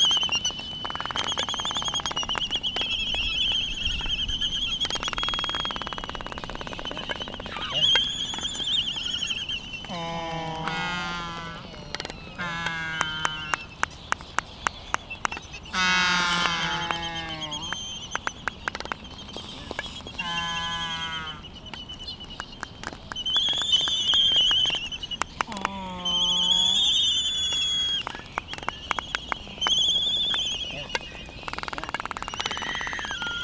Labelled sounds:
Laysan Albatross (Phoebastria immutabilis)